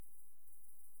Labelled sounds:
Speckled Bush-cricket (Leptophyes punctatissima)
- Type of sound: calling song
- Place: Vaals, Vijlen, Groenenweg, Netherlands
- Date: 2017-09-01 22:00